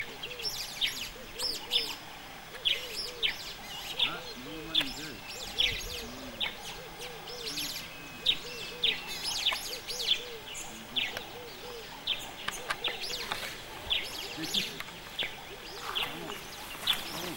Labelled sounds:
Swahili Sparrow (Passer suahelicus)
- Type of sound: song
- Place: Ndutu, Tanzania
- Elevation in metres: 500
- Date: 2000-04-01 12:00
- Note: Uncertain ID? Video8 internal mics